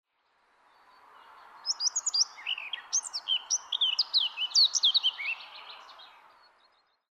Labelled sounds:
Eurasian Blackcap (Sylvia atricapilla)
- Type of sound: song
- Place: Dojlidy Ponds, Białystok, Podlaskie Voivodeship, Poland
- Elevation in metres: 140
- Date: 2016-05-04 08:30
- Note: habitat: abandoned garden